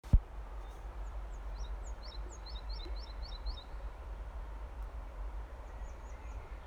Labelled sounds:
Red-breasted Flycatcher (Ficedula parva)
- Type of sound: song
- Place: Berchtesgadener Land (near Piding), Oberbayern, Bayern, Germany
- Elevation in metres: 460
- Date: 2020-05-12 12:30